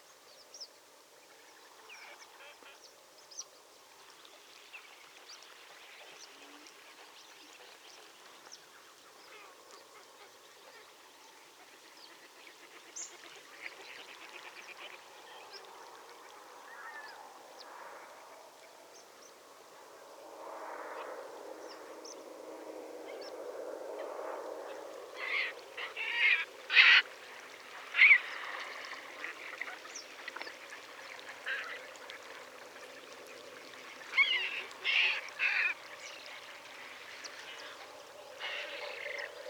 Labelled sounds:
Western Yellow Wagtail (Motacilla flava)
- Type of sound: flight call